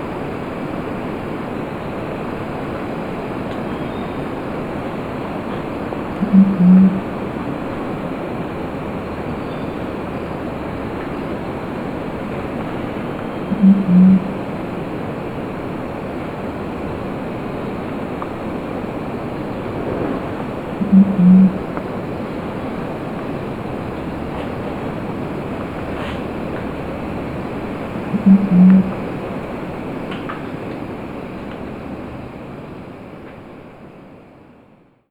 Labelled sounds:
White-bellied Imperial Pigeon (Ducula forsteni)
- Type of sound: song